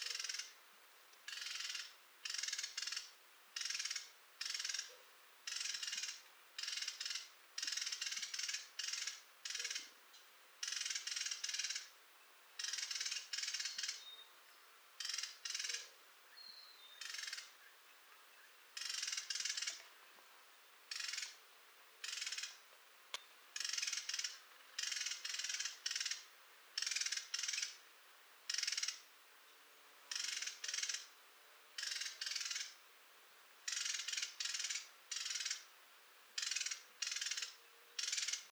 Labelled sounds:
Sinaloa Wren (Thryophilus sinaloa)
- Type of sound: call